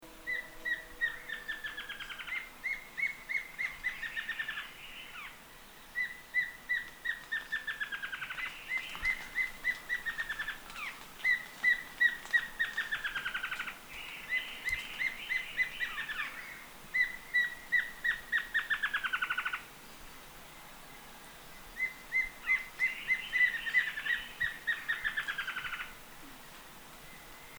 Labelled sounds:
Plain Antvireo (Dysithamnus mentalis)
- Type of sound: song
- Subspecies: mentalis
- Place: Fazenda Maravilha, São Paulo-SP, Brazil
- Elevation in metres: 800
- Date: 2021-05-05 08:30